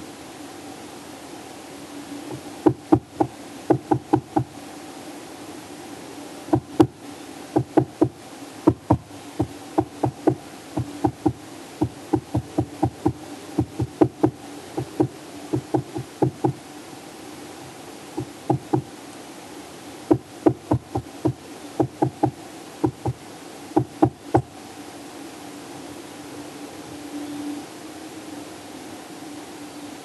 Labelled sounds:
Black Woodpecker (Dryocopus martius)
- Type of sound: drumming